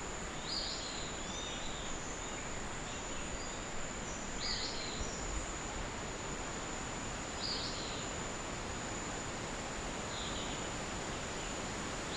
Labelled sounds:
Caribbean Elaenia (Elaenia martinica)
- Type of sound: song